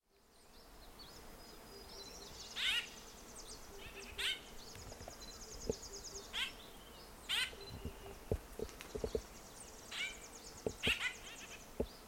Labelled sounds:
White-winged Grosbeak (Mycerobas carnipes)
- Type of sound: call
- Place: Erlang, Sichuan approx, China
- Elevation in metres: 2500
- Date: 2015-05-25 14:00